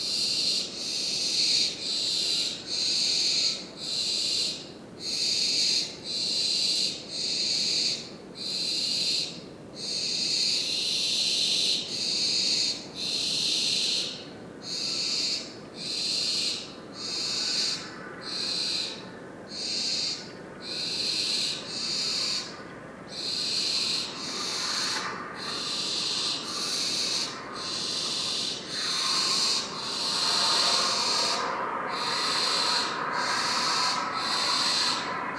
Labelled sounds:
Western Barn Owl (Tyto alba)